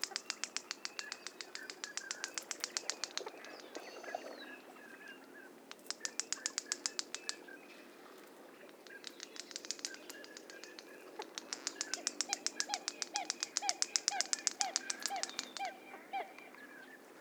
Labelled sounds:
Wren-like Rushbird (Phleocryptes melanops)